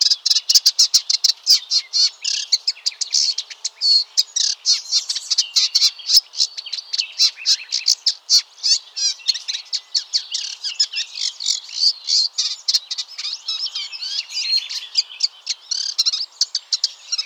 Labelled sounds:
Eurasian Reed Warbler (Acrocephalus scirpaceus)
- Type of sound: song